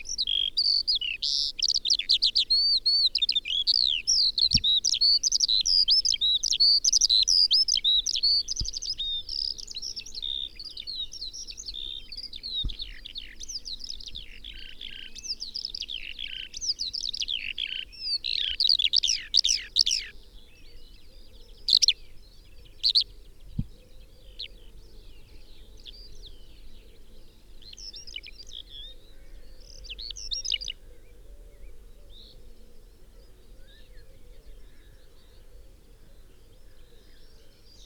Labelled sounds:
Eurasian Skylark (Alauda arvensis)
- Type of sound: song